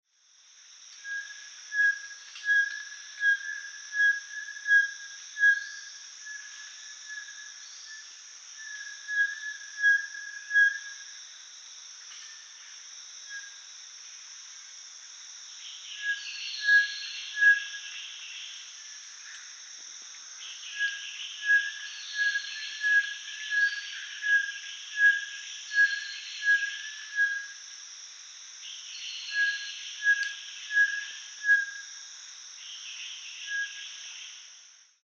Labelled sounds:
Margaret's Batis (Batis margaritae)
- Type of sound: song
- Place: Imanda Forest, Mpongwe, Copperbelt Province, Zambia
- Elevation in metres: 1200
- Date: 2020-03-26